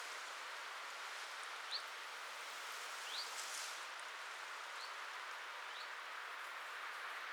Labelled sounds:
Common Rosefinch (Carpodacus erythrinus)
- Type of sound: call
- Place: Île-de-Sein, Finistère, Bretagne, France
- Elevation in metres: 0
- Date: 2021-09-28 10:00